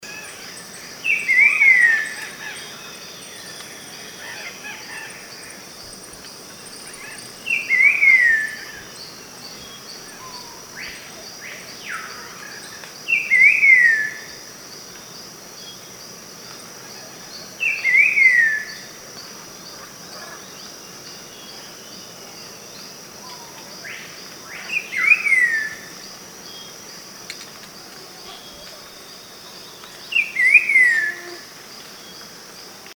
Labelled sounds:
Slate-colored Grosbeak (Saltator grossus)
- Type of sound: canto
- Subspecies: grossus
- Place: Zona Rural, Parecis-RO, Rondônia, Brazil
- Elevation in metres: 325
- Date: 2013-12-02 06:20